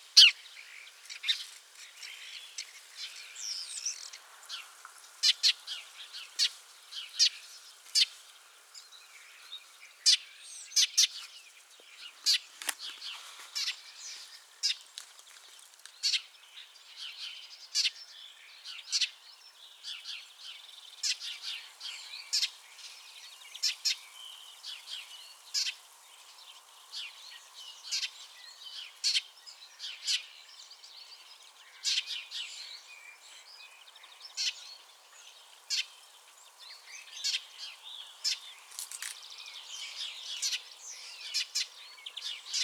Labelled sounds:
Eurasian Tree Sparrow (Passer montanus)